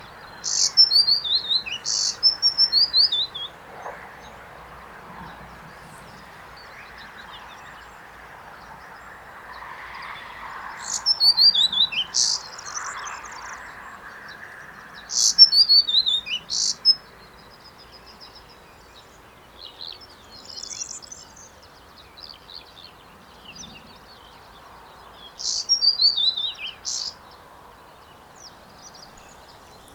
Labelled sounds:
Whinchat (Saxicola rubetra)
- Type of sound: call, song
- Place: Gmina Zawonia (near Zawonia), trzebnicki, Województwo dolnośląskie, Poland
- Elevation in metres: 190
- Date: 2017-04-29 07:00